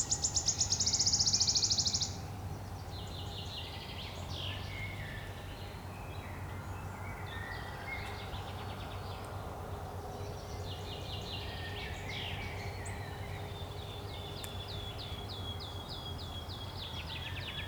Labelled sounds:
Wood Warbler (Phylloscopus sibilatrix)
- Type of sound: song